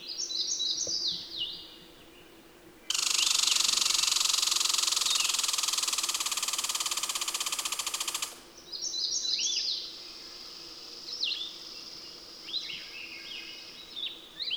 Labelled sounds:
Blue-headed Vireo (Vireo solitarius)
- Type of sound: song